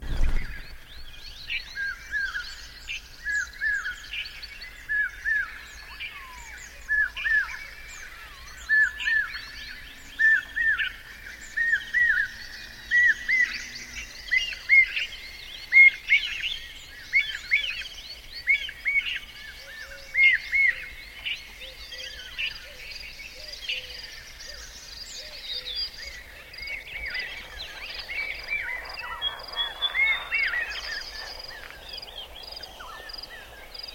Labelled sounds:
Large Hawk-Cuckoo (Hierococcyx sparverioides)
- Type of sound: song
- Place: Corbett NP, Uttaranchal, India
- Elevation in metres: 600